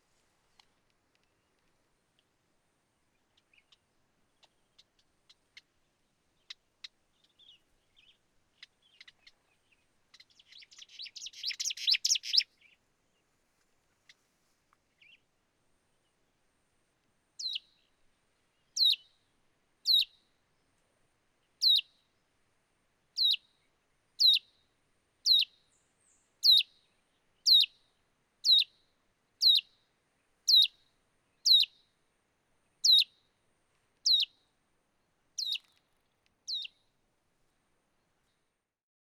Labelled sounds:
Brown Prinia (Prinia polychroa)
- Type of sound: call, song
- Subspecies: polychroa
- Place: Gunung Halimun-Salak National Park, West Java, Indonesia
- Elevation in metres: 1600
- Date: 2023-01-02 12:30